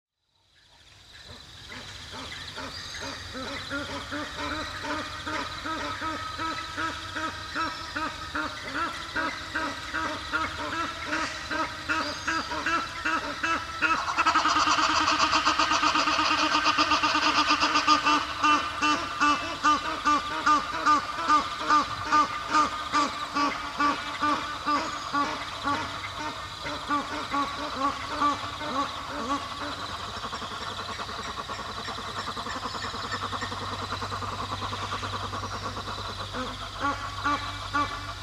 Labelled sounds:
Egyptian Goose (Alopochen aegyptiaca)
- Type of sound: call
- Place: Limpopo River, Botswana
- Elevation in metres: 550
- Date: 2023-09-04 22:30